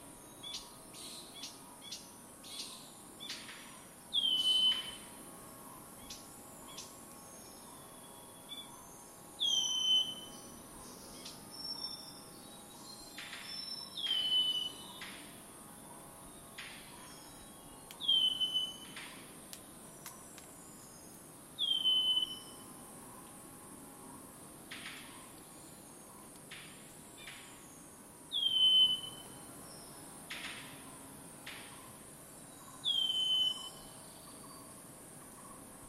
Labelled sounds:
Eyebrowed Wren-Babbler (Napothera epilepidota)
- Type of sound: song
- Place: Mount Kerinci, West Sumatra, Sumatra, Indonesia
- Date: 2014-06-23